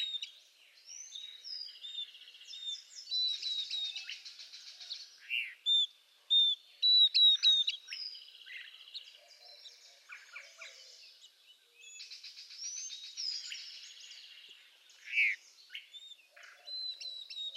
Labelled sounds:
Northern Beardless Tyrannulet (Camptostoma imberbe)
- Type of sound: dawn song